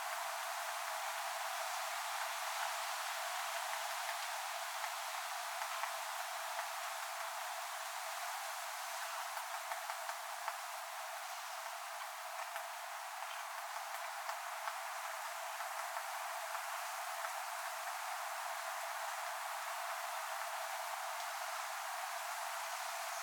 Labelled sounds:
White-backed Woodpecker (Dendrocopos leucotos)
- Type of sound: begging call